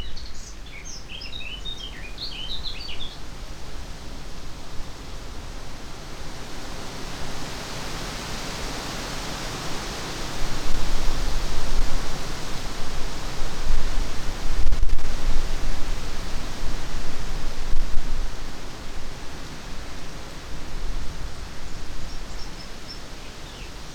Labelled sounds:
Eurasian Blackcap (Sylvia atricapilla)